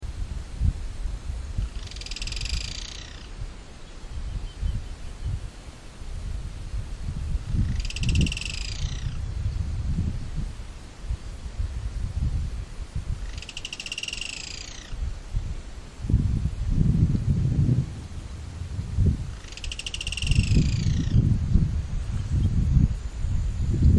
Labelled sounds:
Curve-billed Reedhaunter (Limnornis curvirostris)
- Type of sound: song
- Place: Estrada do Balneário, PARNA Lagoa do Peixe, Mostardas, Rio Grande do Sul, Brazil
- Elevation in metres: 0
- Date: 2011-06-04 15:30
- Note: In sawgrass marsh crossed by the road